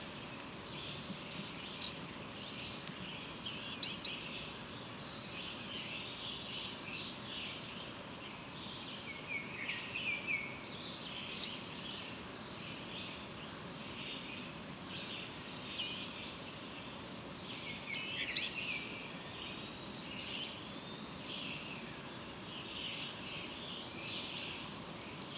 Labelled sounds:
Blue-grey Gnatcatcher (Polioptila caerulea)
- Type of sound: call
- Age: adult
- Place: Skinner State Park (near Hadley), Hampshire County, Massachusetts, United States
- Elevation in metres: 280
- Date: 2021-05-26 06:00